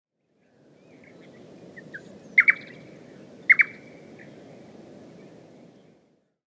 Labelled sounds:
Singing Honeyeater (Gavicalis virescens)
- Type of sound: song
- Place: Paroo Darling National Park, New South Wales, Australia
- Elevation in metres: 120
- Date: 2021-10-02 10:00